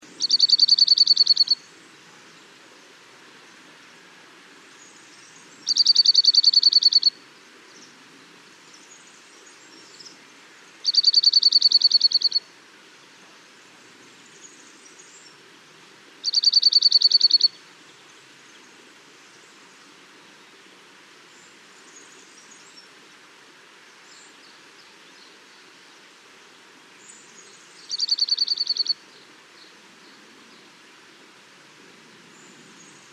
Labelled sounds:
Cirl Bunting (Emberiza cirlus)
- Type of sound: song
- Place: L'Anoia (near Jorba), Barcelona, Catalunya, Spain
- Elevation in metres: 320
- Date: 2017-03-31 11:31